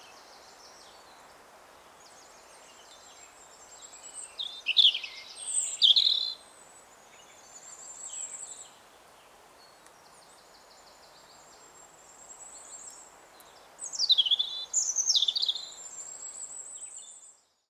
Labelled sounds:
European Robin (Erithacus rubecula)
- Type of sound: song